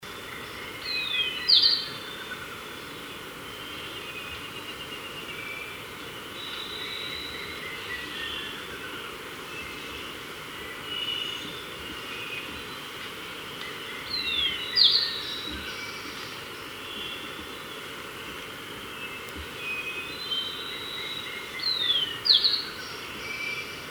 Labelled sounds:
Golden-faced Tyrannulet (Zimmerius chrysops)
- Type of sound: dawn song
- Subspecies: chrysops
- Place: Morona-Santiago: Macas-9 Octubre road, Ecuador
- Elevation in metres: 1610
- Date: 1997-01-28 06:00